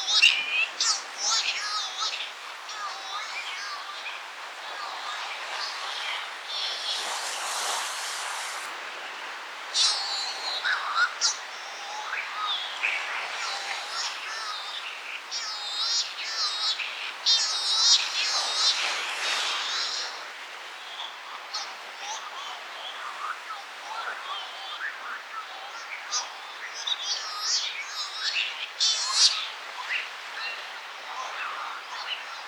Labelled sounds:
Scopoli's Shearwater (Calonectris diomedea)